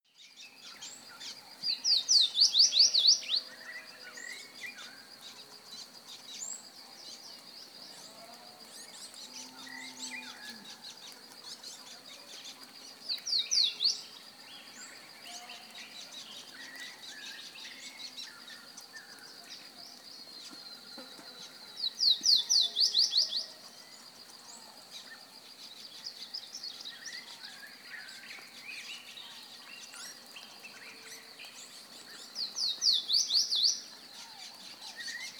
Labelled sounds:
Cinnamon-rumped Seedeater (Sporophila torqueola)
- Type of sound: song
- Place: El Limón, Tepalcingo, Morelos, Mexico
- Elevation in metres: 1300
- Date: 2016-07-01 07:57
- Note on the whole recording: Sporophila singing a top of Lysiloma sp. tree Rainy morning near to biological station El Limón, Sierra de Huautla